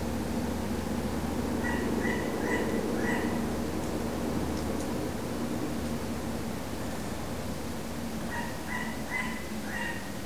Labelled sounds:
Long-eared Owl (Asio otus)
- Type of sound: call